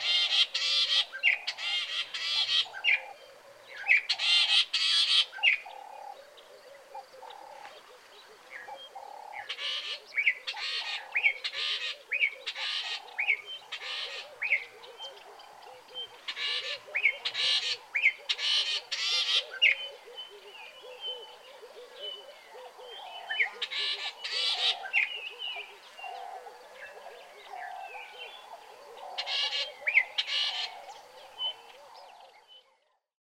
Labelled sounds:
Southern Fiscal (Lanius collaris)